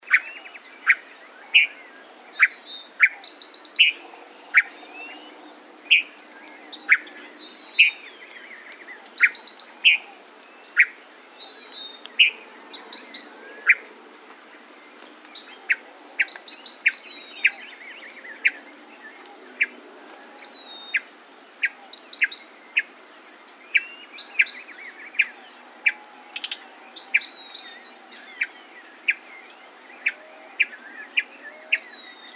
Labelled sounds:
Banded Wren (Thryophilus pleurostictus)
- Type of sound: call, song
- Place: La Paz, Departamento de La Paz, Honduras
- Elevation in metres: 600
- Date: 2020-07-25 06:30